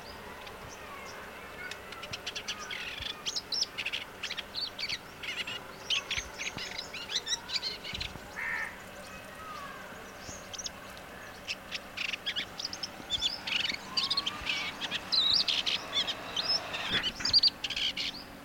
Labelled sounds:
Sykes's Warbler (Iduna rama)
- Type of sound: song